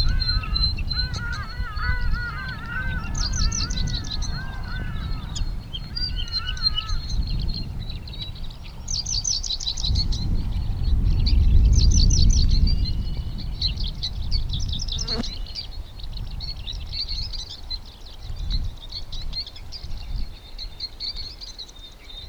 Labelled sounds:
Melodious Lark (Mirafra cheniana)